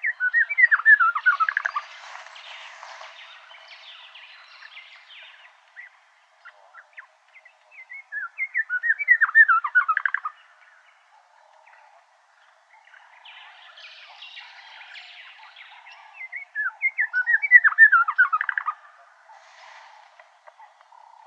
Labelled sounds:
Rockrunner (Achaetops pycnopygius)
- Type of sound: song